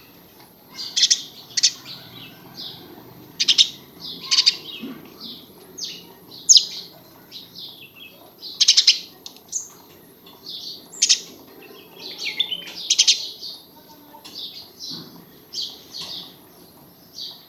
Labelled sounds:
House Sparrow (Passer domesticus)